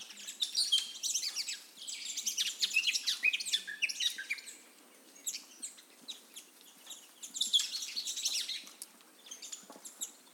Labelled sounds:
Strong-billed Honeyeater (Melithreptus validirostris)
- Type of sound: call